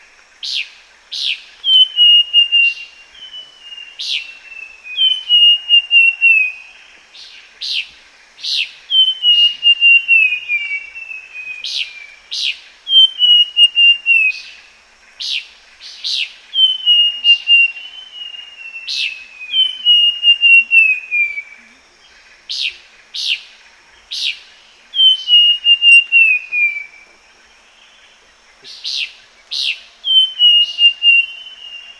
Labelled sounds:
Moustached Babbler (Malacopteron magnirostre)
- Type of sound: call, song
- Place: Borneo Rainforest Lodge, Danum Valley, Sabah, Borneo, Malaysia
- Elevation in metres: 170
- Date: 2015-09-01 09:30